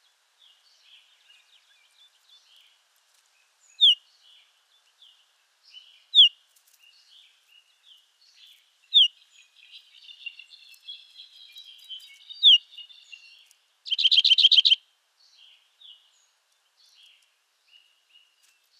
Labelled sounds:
Olive Warbler (Peucedramus taeniatus)